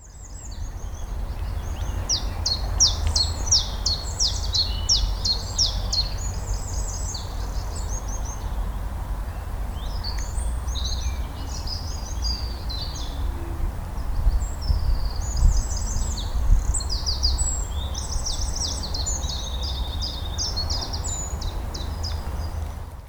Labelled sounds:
Common Chiffchaff (Phylloscopus collybita)
- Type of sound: song
- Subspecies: collybita
- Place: Haacht, Vlaams Brabant, Belgium
- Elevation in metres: 10
- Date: 2013-04-20 11:30